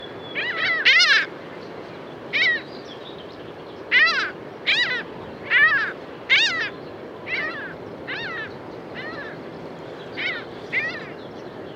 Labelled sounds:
Mediterranean Gull (Ichthyaetus melanocephalus)
- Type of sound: flight call
- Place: Arrondissement d'Abbeville (near Saint-Quentin-en-Tourmont), Somme, Hauts-de-France, France
- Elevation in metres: 0
- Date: 2023-04-24 10:00